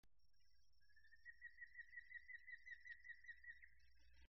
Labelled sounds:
Giant Antshrike (Batara cinerea)
- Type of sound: song
- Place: Juquitibia, Sao Paolo State, Brazil
- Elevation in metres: 685